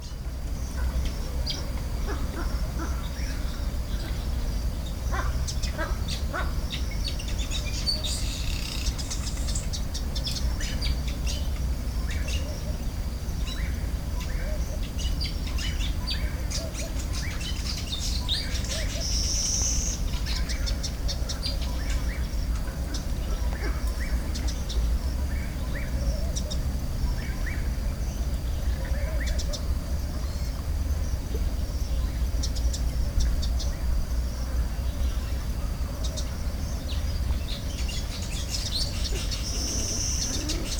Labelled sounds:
Squacco Heron (Ardeola ralloides)
- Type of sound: flight call
- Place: Forêt de Bängr-Weoogo, Ouagadougou, Burkina Faso
- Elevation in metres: 300
- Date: 2013-03-17 09:15